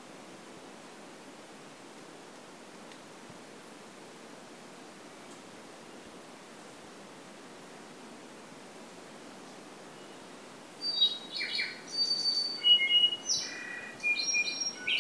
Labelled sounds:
Slate-colored Solitaire (Myadestes unicolor)
- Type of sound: song